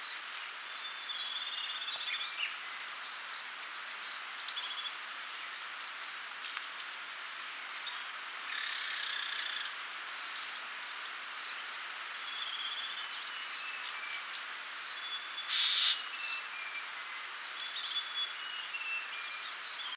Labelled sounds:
Buff-banded Thicketbird (Cincloramphus bivittatus)
- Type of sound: call